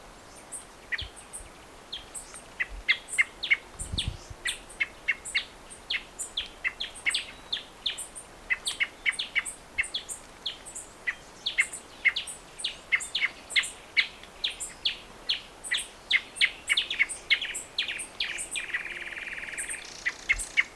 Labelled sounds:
Common Bush Tanager (Chlorospingus flavopectus)
- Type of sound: call